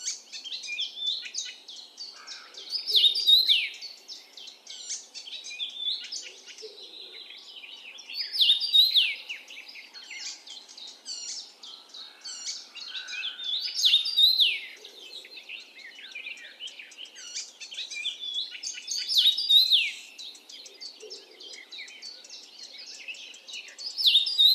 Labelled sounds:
Common Rosefinch (Carpodacus erythrinus)
- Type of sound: song